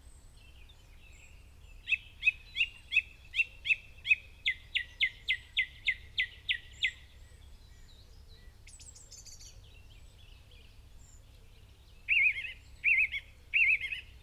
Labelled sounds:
Song Thrush (Turdus philomelos)
- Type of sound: song